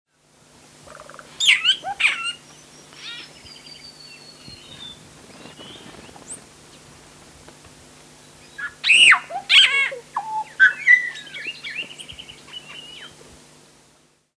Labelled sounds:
Solitary Cacique (Cacicus solitarius)
- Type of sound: song
- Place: Loreto, Corrientes, Argentina
- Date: 1989-09-03